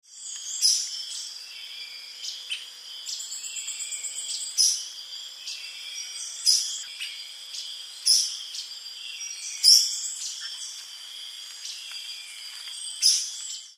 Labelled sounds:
Plain-brown Woodcreeper (Dendrocincla fuliginosa)
- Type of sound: call
- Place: Rancho Naturalista, Costa Rica
- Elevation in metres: 950
- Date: 2016-09-22 06:00
- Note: The wheezy quality reminded me of recordings I had been studying of the call of the Plain Xenops, but in researching Plain-brown Woodcreeper recordings for another mystery, I came across some call samples that sounded just like my "xenops", so now I'm wondering! (There WAS a PBWO hanging around the area...) Thoughts?